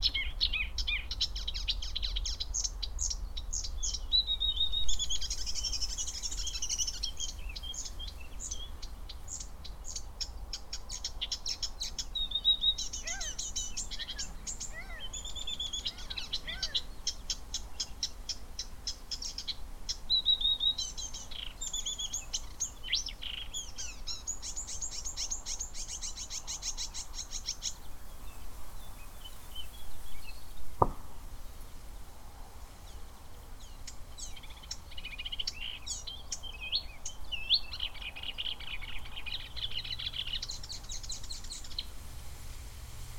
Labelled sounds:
Marsh Warbler (Acrocephalus palustris)
- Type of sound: song
- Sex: male
- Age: adult
- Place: Port-le-Grand, Somme, Hauts-de-France, France
- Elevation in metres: 10
- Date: 2022-06-04 09:30